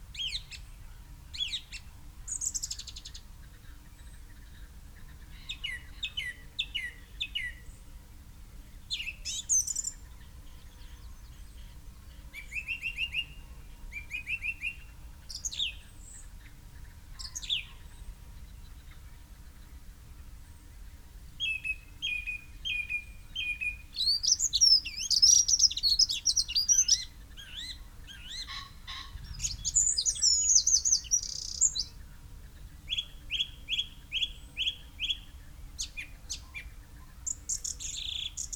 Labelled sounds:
Song Thrush (Turdus philomelos)
- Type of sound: song